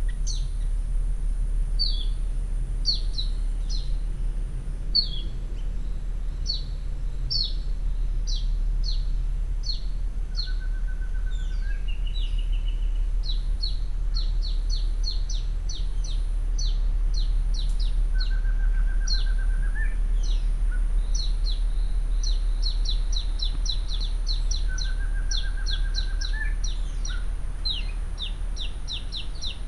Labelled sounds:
Dot-winged Antwren (Microrhopias quixensis)
- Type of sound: call